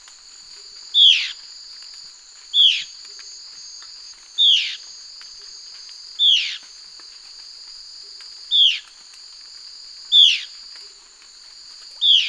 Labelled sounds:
Black-faced Antbird (Myrmoborus myotherinus)
- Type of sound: call